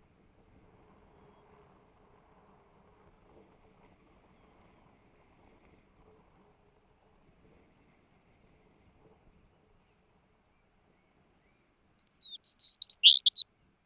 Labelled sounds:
Smith's Longspur (Calcarius pictus)
- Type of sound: song